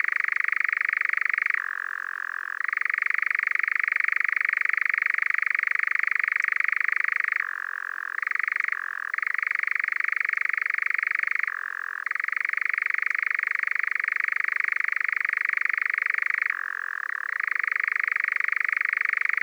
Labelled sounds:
European Nightjar (Caprimulgus europaeus)
- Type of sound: song